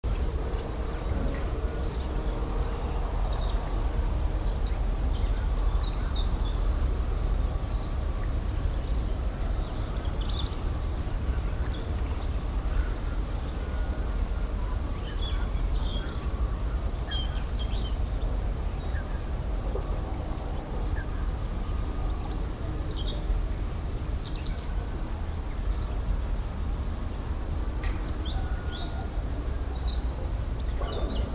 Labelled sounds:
European Robin (Erithacus rubecula)
- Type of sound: song
- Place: Gyula, Gyulai, Békés County, Hungary
- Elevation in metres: 90
- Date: 2017-03-17 07:30